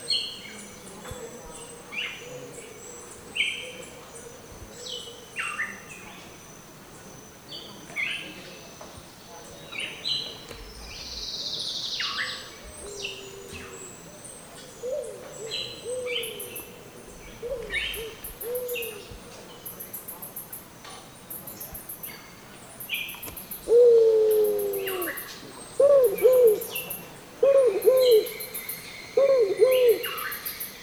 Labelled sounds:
Scaly-naped Pigeon (Patagioenas squamosa)
- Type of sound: song